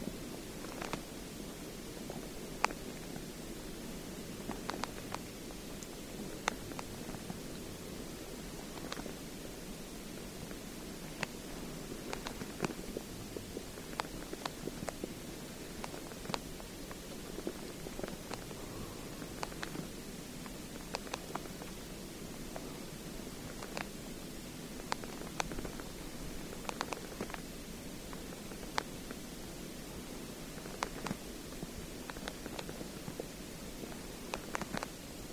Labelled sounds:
Ural Owl (Strix uralensis)
- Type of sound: song